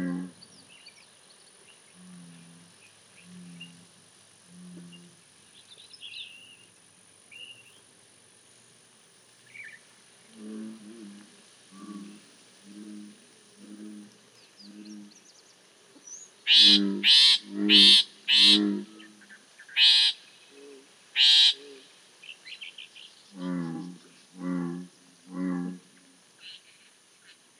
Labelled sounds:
Loggerhead Shrike (Lanius ludovicianus)
- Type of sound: call